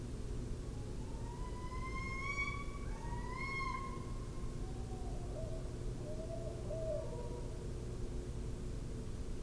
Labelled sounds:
Barred Owl (Strix varia)
- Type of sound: call, song
- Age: adult
- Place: Cavan-Monaghan (near Millbrook), Peterborough County, Ontario, Canada
- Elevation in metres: 240
- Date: 2021-11-04 03:00
- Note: BAOW "wail" followed by "hoo-wah" call. Remote (unattended) NFC monitoring station on outskirts of small town (Millbrook)